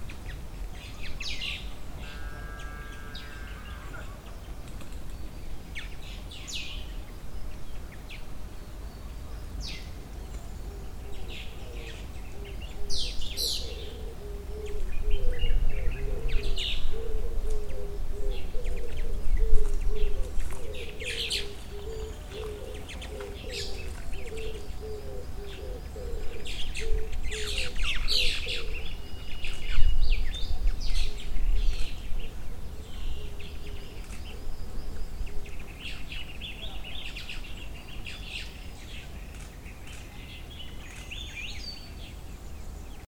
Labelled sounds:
White-browed Laughingthrush (Pterorhinus sannio)
- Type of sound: call